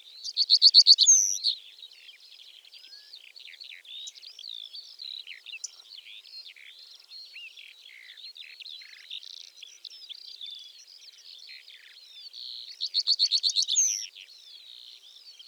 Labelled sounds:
Common Reed Bunting (Emberiza schoeniclus)
- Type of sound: song